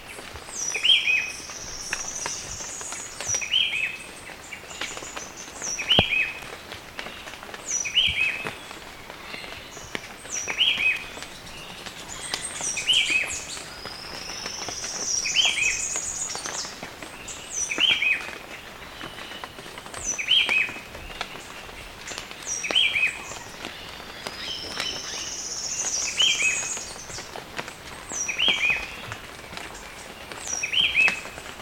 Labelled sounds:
Grey-breasted Wood Wren (Henicorhina leucophrys)